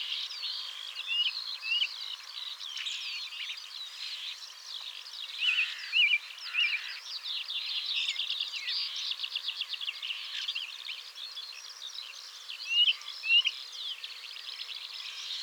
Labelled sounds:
Ring Ouzel (Turdus torquatus)
- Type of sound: song
- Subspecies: torquatus
- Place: Davron, Yvelines, Île-de-France, France
- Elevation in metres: 110
- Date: 2020-04-11 07:00